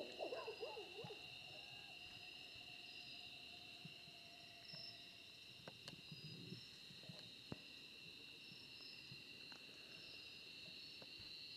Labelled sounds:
Mottled Owl (Strix virgata)
- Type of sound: song